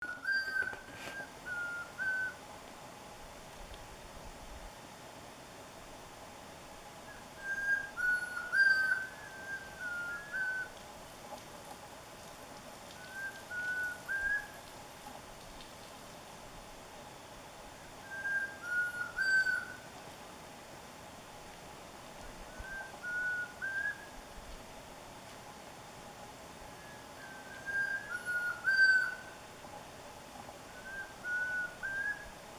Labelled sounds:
Chestnut-crowned Antpitta (Grallaria ruficapilla)
- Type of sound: song
- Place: Caicedo, Antioquia, Colombia
- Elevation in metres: 1700
- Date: 2014-08-15 16:30